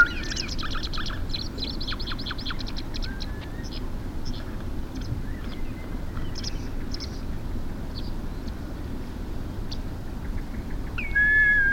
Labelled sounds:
Eurasian Curlew (Numenius arquata)